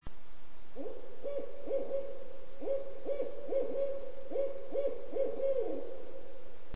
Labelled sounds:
Barred Owl (Strix varia)
- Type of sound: song
- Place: Valley of the Giants - South Flat, Lincoln County, Oregon, United States
- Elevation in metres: 550
- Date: 2022-06-03 00:20
- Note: STVA 12 note-variation hoot of the usual 8-note hoot. Recorded with a Song Meter 4